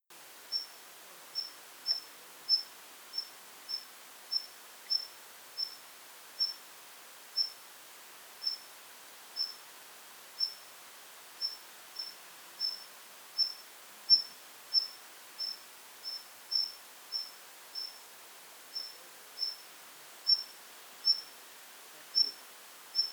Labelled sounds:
Daurian Redstart (Phoenicurus auroreus)
- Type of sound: call
- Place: Baikal Ringing Station, Tankhoy, Irkutsk, Russian Federation
- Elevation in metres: 440
- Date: 2018-05-15 11:44
- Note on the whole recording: Volume increase and high pass filter used. Finally also a noise filter applied. Audacity used for these